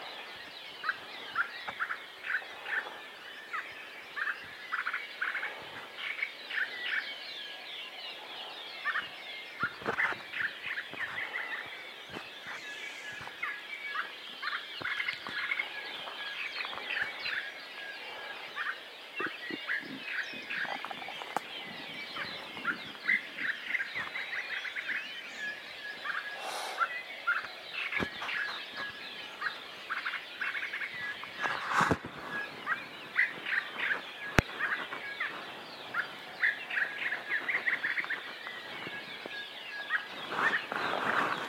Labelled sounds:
Terrestrial Brownbul (Phyllastrephus terrestris)
- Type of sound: call
- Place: Swartbos, Magoebaskloof Hotel, Limpopo, South Africa
- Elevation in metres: 1400
- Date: 2017-10-20 05:30